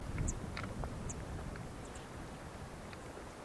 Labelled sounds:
Black-faced Bunting (Emberiza spodocephala)
- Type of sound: call, nocturnal flight call
- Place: Bayandalai, Ömnögovi, Mongolia
- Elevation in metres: 2100
- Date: 2017-05-22 09:00